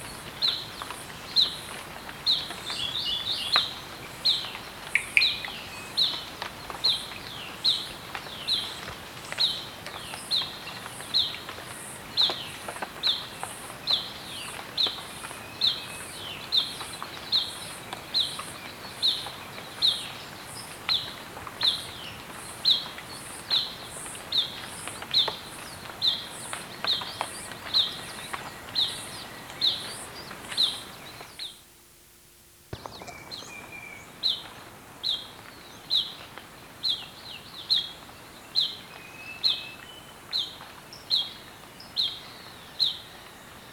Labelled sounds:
Orange-banded Flycatcher (Nephelomyias lintoni)
- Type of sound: dawn song